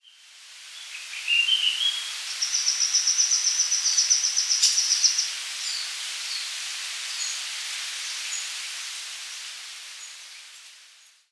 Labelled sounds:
Velvet-fronted Nuthatch (Sitta frontalis)
- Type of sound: song
- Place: Hong Kong, Tai Po District, New Territories, China
- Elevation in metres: 220
- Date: 2019-12-05 10:00